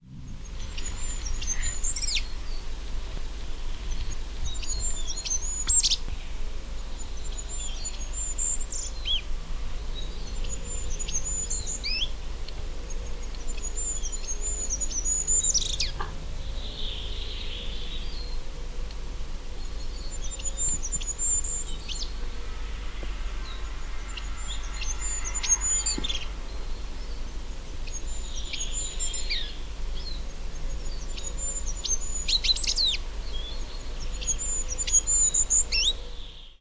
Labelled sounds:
Goldcrest (Regulus regulus)
- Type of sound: song
- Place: Vuontee, Laukaa, Central Finland, Finland
- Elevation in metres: 90
- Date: 2024-04-21 9:30